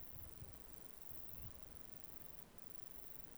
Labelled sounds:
Bicolorana bicolor
- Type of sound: calling song
- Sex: male
- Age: adult
- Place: Schönecken, Germany
- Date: 2016-07-18